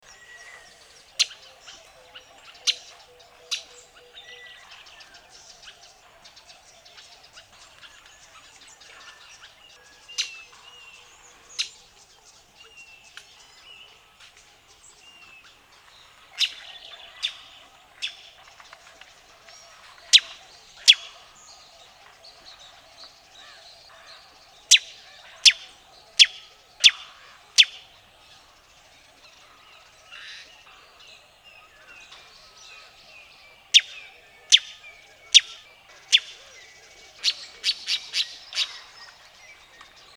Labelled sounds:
Northern Puffback (Dryoscopus gambensis)
- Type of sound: call
- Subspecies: erythreae
- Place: Gambela, Dembidolo Road, Ethiopia
- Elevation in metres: 550
- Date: 2014-12-17 07:50